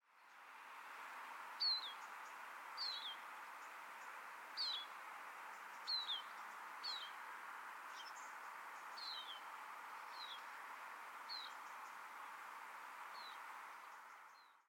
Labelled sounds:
Eurasian Siskin (Spinus spinus)
- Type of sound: flight call
- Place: Coulaines, Sarthe, Pays de la Loire, France
- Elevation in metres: 50
- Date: 2021-11-12 08:00